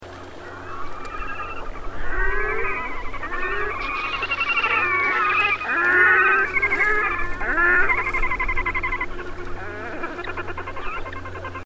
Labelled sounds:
Red-necked Grebe (Podiceps grisegena)
- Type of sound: call
- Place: Quill Lakes, Road 640, SK, Canada
- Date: 2013-05-16 15:35